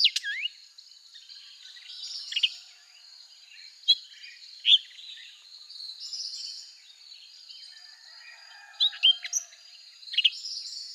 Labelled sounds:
Hooded Oriole (Icterus cucullatus)
- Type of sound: dawn song